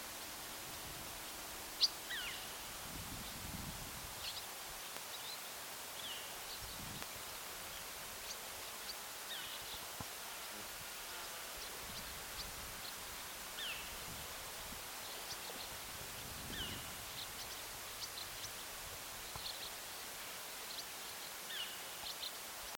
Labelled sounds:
Northern Flicker (Colaptes auratus)
- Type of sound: call